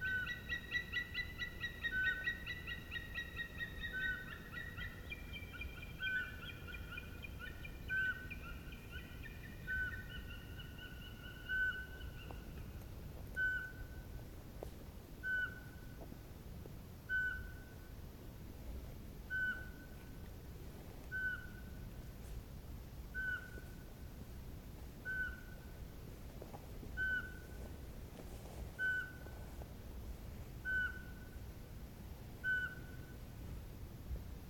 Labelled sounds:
Eurasian Pygmy Owl (Glaucidium passerinum)
- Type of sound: song